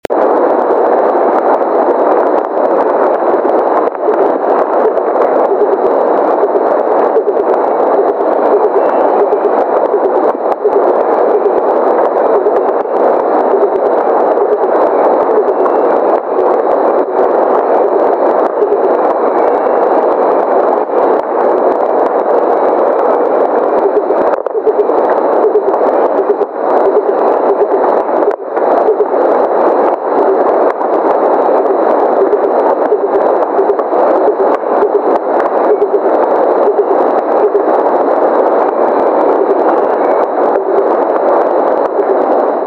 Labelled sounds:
Mottled Owl (Strix virgata)
- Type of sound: song
- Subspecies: virgata
- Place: Anchicayá Nature Camp, Colombia
- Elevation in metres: 850
- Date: 2019-04-01 05:30
- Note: Intervals between vocalizations has not been shortened. Recording has equalization adjustments